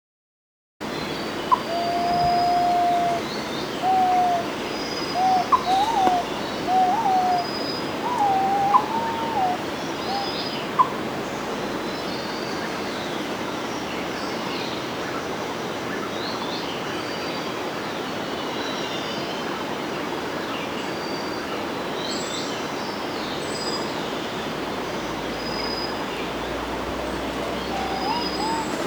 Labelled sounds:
White-bellied Green Pigeon (Treron sieboldii)
- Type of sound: song
- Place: 159A Between Guanhua and Shihjou, Zhuqi Township, Chiayi County, Taiwan Province, Taiwan
- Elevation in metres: 950
- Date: 2018-03-06 6:48
- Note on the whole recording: Tascam DR100 MKIII + Rode NTG3 ~20m singing in the wire